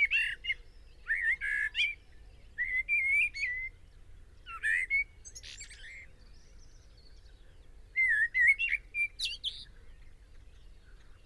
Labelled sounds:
Common Blackbird (Turdus merula)
- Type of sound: song